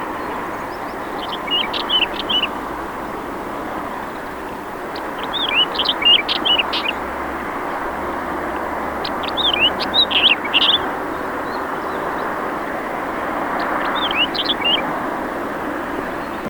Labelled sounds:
Black Wheatear (Oenanthe leucura)
- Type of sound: song